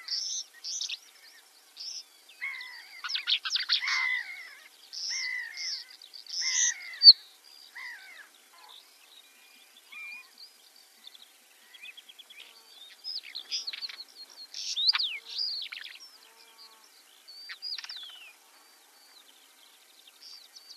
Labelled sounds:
Northern Wheatear (Oenanthe oenanthe)
- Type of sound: song